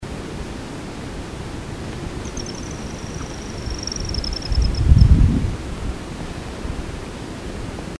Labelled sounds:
Andean Tit-Spinetail (Leptasthenura andicola)
- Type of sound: flight call
- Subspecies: andicola
- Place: Tungurahua: 1 km SE Lag. del Tambo, Cordillera de los Llanganates, Ecuador
- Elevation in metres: 3700
- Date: 1992-05-04 06:30